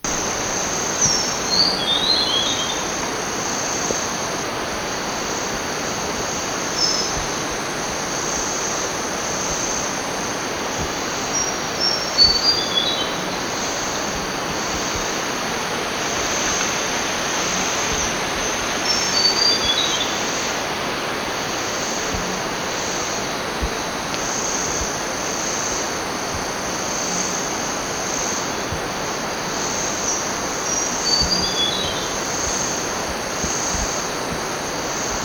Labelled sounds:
Sulawesi Fantail (Rhipidura teysmanni)
- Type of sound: call
- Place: Sulawesi; Lore Lindu NP, near Dongi-dongi, Indonesia
- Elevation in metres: 1700
- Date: 1997-08-07
- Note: Bird not seen. Id by comparison with XC recordings